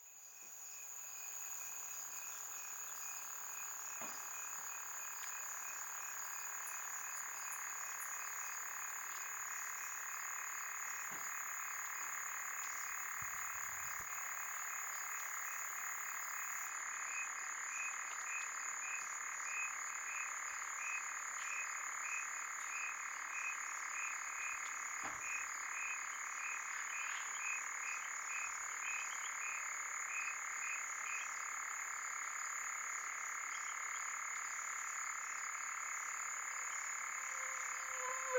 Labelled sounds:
Long-tailed Nightjar (Caprimulgus climacurus)
- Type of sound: song
- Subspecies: climacurus
- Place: Ngalou, Palmarin, Fatick, Senegal
- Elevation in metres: 2
- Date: 2015-11-27 19:00
- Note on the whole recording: Complete sequence, recorded at dusk. Also calling in background, at start of recording, is probably Common Redstart